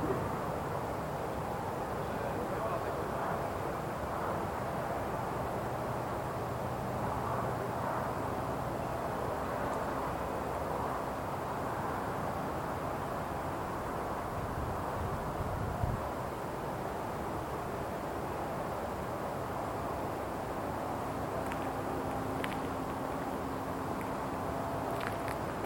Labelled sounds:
Little Owl (Athene noctua)
- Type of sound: call